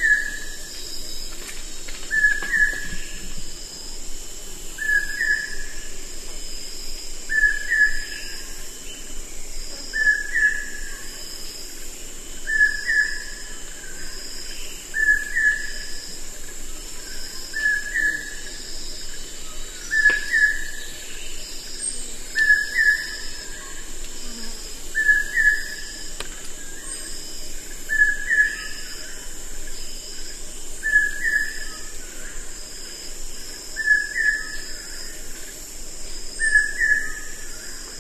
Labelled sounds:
Moustached Hawk-Cuckoo (Hierococcyx vagans)
- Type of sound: song